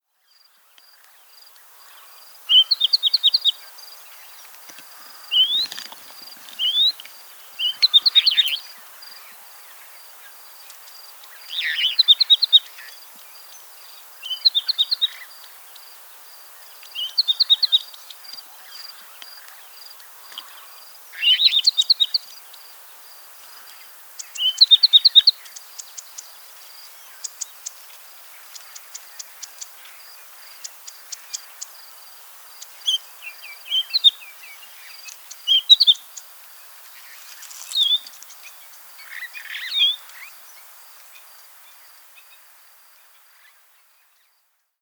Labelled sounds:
Yellow-throated Longclaw (Macronyx croceus)
- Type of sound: song
- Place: Caio, Cacheu, Guinea-Bissau
- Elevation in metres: 0
- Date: 2020-01-18 07:42